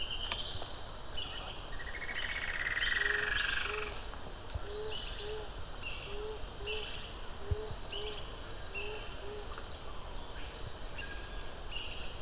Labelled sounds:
Spot-backed Antwren (Herpsilochmus dorsimaculatus)
- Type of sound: song